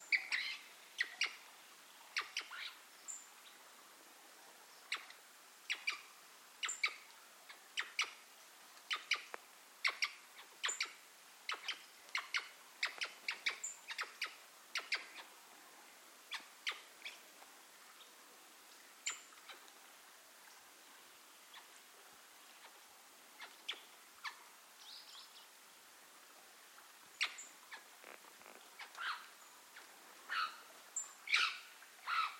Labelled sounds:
Black-throated Magpie-Jay (Calocitta colliei)
- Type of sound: call
- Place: Arroyo Mentidero y Rio Cuchujaqui, Sonora, Mexico
- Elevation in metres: 240
- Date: 2013-12-13 10:45
- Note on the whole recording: "Quiet" interaction calls from a perched flock